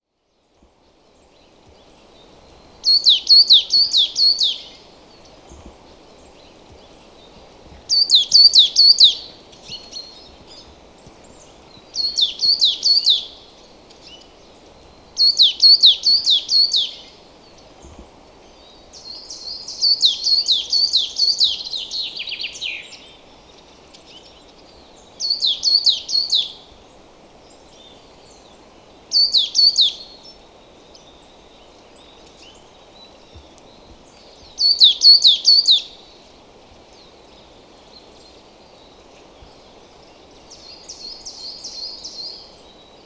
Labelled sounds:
Coal Tit (Periparus ater)
- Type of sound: song
- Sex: male
- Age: adult
- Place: Longobucco, Province of Cosenza, Calabria, Italy
- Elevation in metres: 1300
- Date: 2022-03-06 09:49